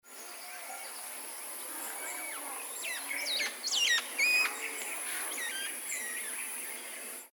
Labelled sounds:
Black Saw-wing (Psalidoprocne pristoptera)
- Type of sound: flight call
- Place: Ndego Gate, Bwindi Impenetrable Forest, Uganda
- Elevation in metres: 2300
- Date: 2015-02-25 12:12